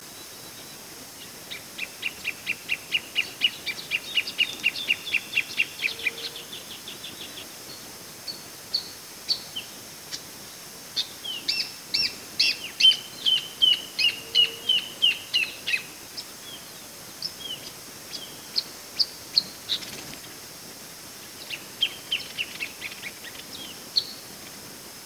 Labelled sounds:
Greater Thornbird (Phacellodomus ruber)
- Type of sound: alarm call
- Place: Ribeirão Cristal, Cristalina-Goiás, Brazil
- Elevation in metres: 900
- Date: 2015-12-26 08:30
- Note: Casal de ave em alerta , vocalizando ao derredor de nosso grupo denytro da camuflagem quando gravavamos a sanã-de-cara-ruiva. Provavelmente estavamos próximo ao seu ninho. ( Laterallus xenopterus) no Ribeirão Cristal - Cristalina, Goiás - Com Jonatas Rocha